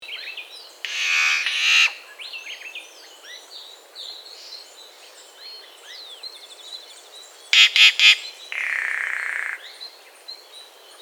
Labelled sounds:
Inca Jay (Cyanocorax yncas)
- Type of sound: call
- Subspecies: yncas
- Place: Cabañas San Isidro, Cosanga, Napo, Ecuador
- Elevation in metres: 1800
- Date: 2008-01-12 07:00